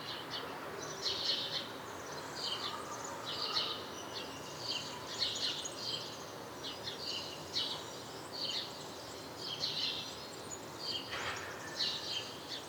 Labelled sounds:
European Serin (Serinus serinus)
- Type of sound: song